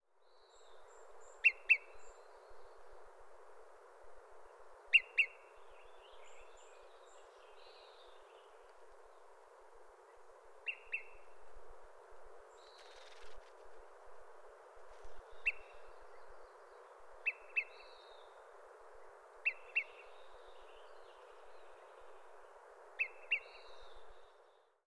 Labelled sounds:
Olive-sided Flycatcher (Contopus cooperi)
- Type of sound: call
- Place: May Lake, Yosemite NP, California, United States
- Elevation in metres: 2700
- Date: 2007-07-01 06:47